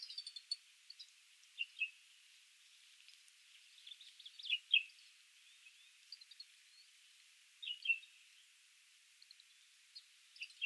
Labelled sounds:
Black-headed Greenfinch (Chloris ambigua)
- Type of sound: song